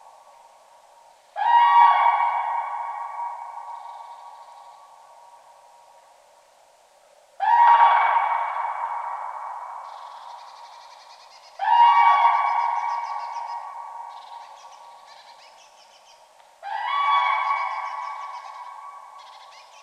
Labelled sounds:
Common Crane (Grus grus)